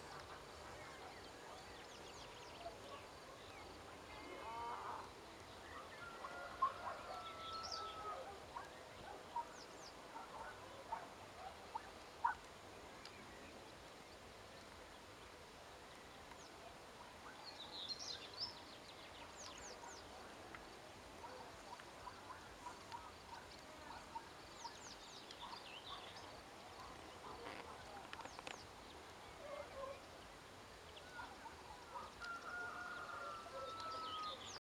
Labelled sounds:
Common Whitethroat (Curruca communis)
- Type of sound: song